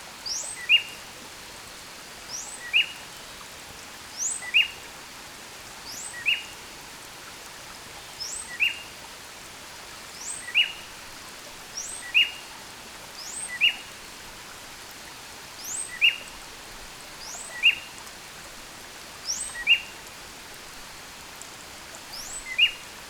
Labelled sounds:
Grey-breasted Wood Wren (Henicorhina leucophrys)
- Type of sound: song